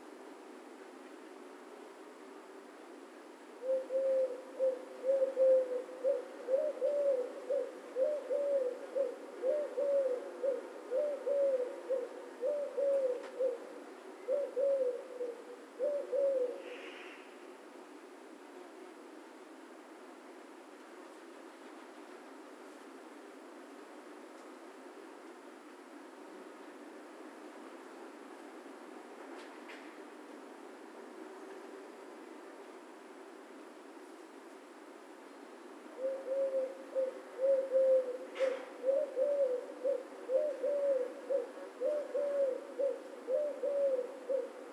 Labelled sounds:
Eurasian Collared Dove (Streptopelia decaocto)
- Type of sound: song